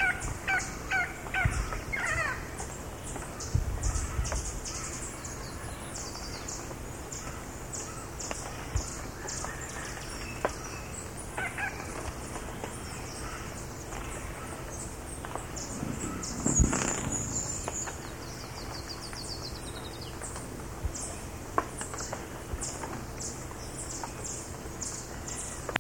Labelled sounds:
Scaly-naped Amazon (Amazona mercenarius)
- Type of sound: song